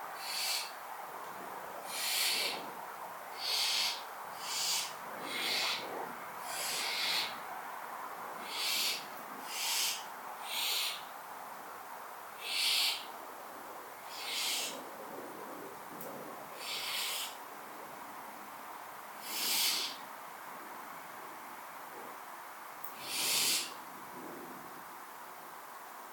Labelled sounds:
Western Barn Owl (Tyto alba)